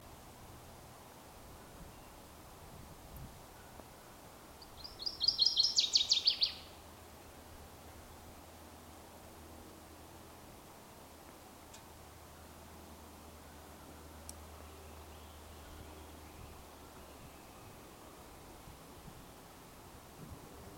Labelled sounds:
Northern Waterthrush (Parkesia noveboracensis)
- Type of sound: song
- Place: Cavan-Monaghan (near Cavan), Peterborough County, Ontario, Canada
- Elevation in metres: 280
- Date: 2015-05-01 14:30
- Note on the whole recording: This was my FOY NOWA. Singing from dense cedar swamp where I have found them early in year in the past